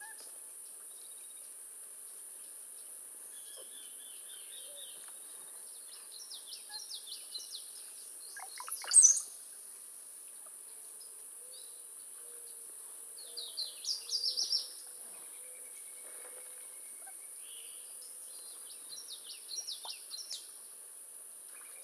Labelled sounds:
Brown-headed Cowbird (Molothrus ater)
- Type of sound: song